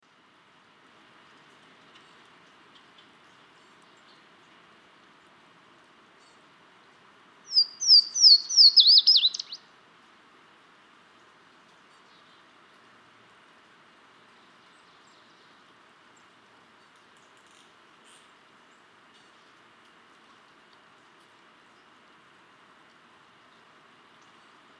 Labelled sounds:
Louisiana Waterthrush (Parkesia motacilla)
- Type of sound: song
- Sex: male
- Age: adult
- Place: Lancy Brook Wetlands Brookline / Mason, Hillsborough County, New Hampshire, United States
- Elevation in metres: 110
- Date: 2020-05-10 09:30